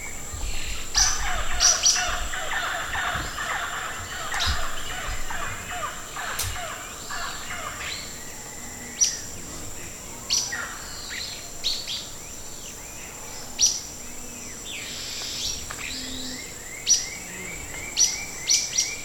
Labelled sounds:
Common Scale-backed Antbird (Willisornis poecilinotus)